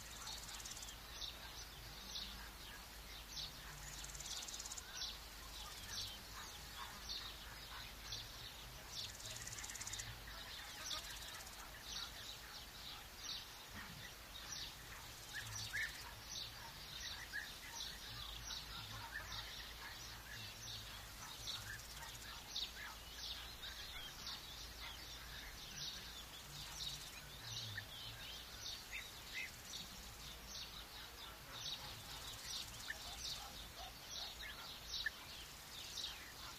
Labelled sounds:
European Bee-eater (Merops apiaster)